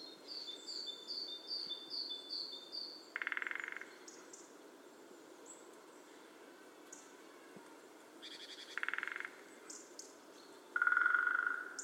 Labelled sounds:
Great Spotted Woodpecker (Dendrocopos major)
- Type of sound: drumming